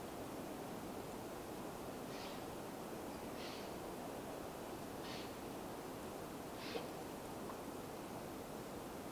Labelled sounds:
Common Snipe (Gallinago gallinago)
- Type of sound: call, flight call, nocturnal flight call
- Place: Filey, North Yorkshire, United Kingdom
- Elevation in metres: 50
- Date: 2020-11-09 02:00